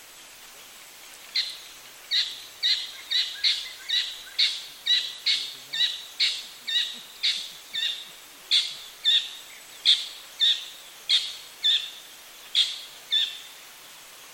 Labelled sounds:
Collared Kingfisher (Todiramphus chloris)
- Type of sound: call
- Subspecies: chloris
- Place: Leti Moa Lakor, Maluku Barat Daya, Maluku, Indonesia
- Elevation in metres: 90
- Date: 2014-10-14 14:00